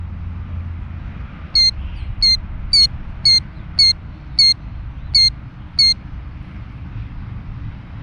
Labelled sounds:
Killdeer (Charadrius vociferus)
- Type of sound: bird near the brood
- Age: adult
- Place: Ecoparque Sabana, Colombia
- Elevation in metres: 2600
- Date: 2020-05-08 10:00